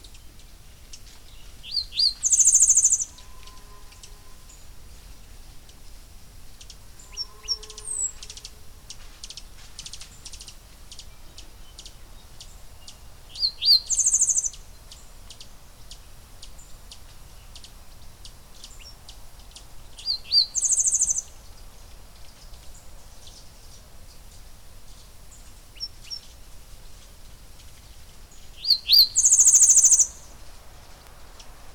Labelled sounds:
Collared Towhee (Pipilo ocai)
- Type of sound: song